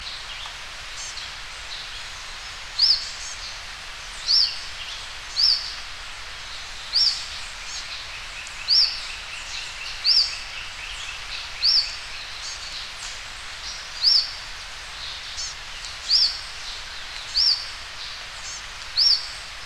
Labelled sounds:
Rough-legged Tyrannulet (Phyllomyias burmeisteri)